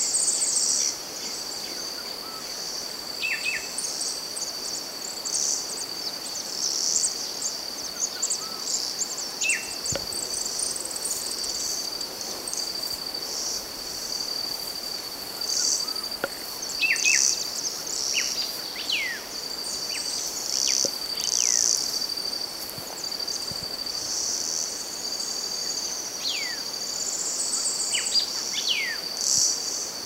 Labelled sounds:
Golden-winged Cacique (Cacicus chrysopterus)
- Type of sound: song